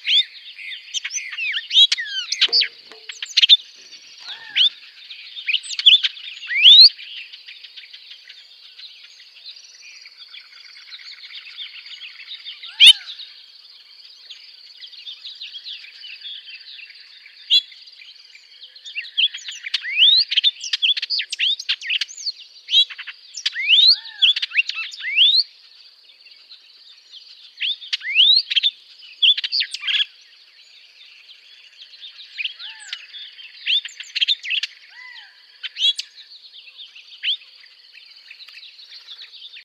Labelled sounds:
Hooded Oriole (Icterus cucullatus)